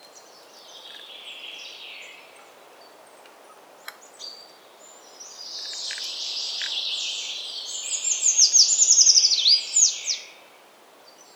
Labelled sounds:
Eurasian Treecreeper (Certhia familiaris)
- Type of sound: song